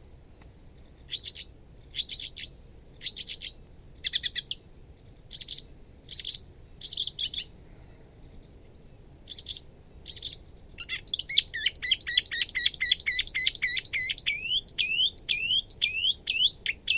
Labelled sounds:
Marsh Warbler (Acrocephalus palustris)
- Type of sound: song